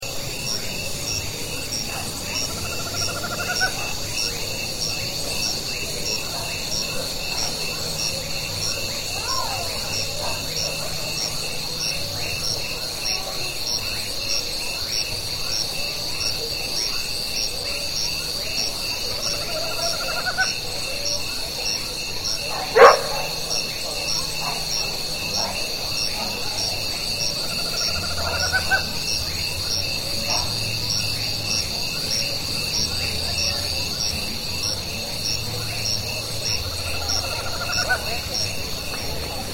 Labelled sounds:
Tropical Screech Owl (Megascops choliba)
- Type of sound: Song
- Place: Rurrenabaque, Beni, Bolivia
- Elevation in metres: 200
- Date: 1996-09-29 19:40